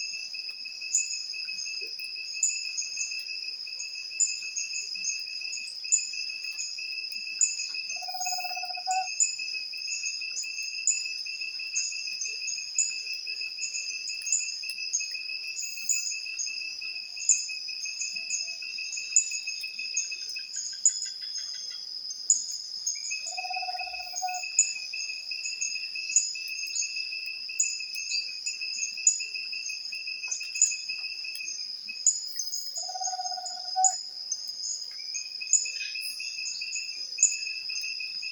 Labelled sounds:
Tropical Screech Owl (Megascops choliba)
- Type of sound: song